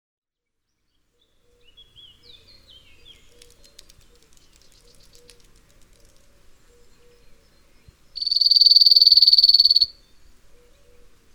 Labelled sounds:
Cirl Bunting (Emberiza cirlus)
- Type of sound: song
- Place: Lumio, Haute-Corse, Corse, France
- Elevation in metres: 200
- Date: 2015-05-31 08:30